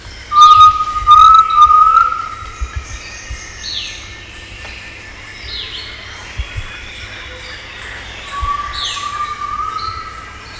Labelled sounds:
Undulated Tinamou (Crypturellus undulatus)
- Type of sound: call
- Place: Cocha Cashu Biological Station, Manu National Park, Peru
- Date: 2001-09-18 05:35
- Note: Recording (but not sound of interest) edited. two loud crisp calls. Habitat: Evergreen lowland forest, Flood plain forest. Ref: CC8A560